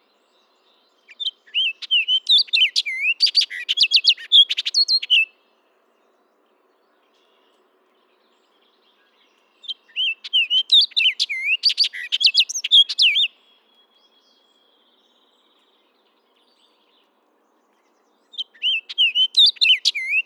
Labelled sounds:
Orchard Oriole (Icterus spurius)
- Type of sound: song